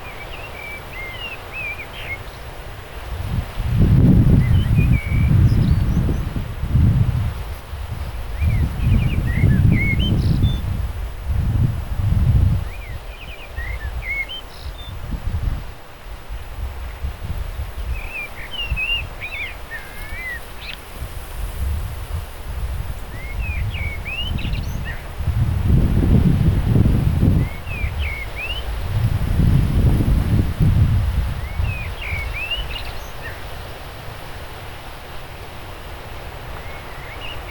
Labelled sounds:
Common Blackbird (Turdus merula)
- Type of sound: song